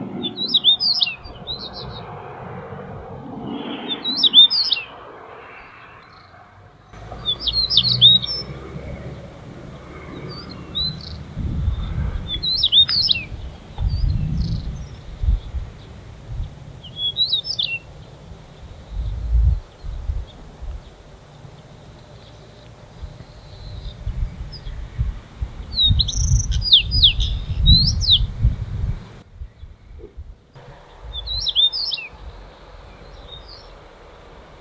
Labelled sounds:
Stejneger's Stonechat (Saxicola stejnegeri)
- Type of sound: song
- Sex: male
- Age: adult
- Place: Field Inn, Lake Furen, Nemuro, Hokkaido Prefecture, Japan
- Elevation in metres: 0
- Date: 2019-06-11 06:40
- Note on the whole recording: One recording of the song by an adult breeding male is here. Although some describe the song as a ‘formless chatter’, there is a structure to the song. In the sonogram, the common type made has a uniform the call structure. The other songs I heard were very varied and complex